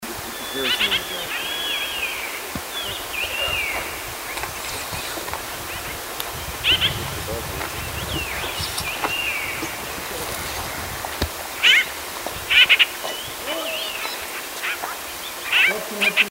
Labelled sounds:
White-winged Grosbeak (Mycerobas carnipes)
- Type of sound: call
- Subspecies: carnipes
- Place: Chele La, Haa, Bhutan
- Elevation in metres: 3800
- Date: 2012-11-04 09:30
- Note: Several birds in open pine forest on the east side of the pass